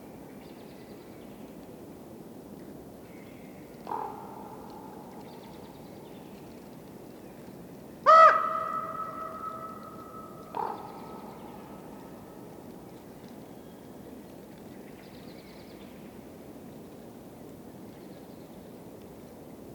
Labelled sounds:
Northern Raven (Corvus corax)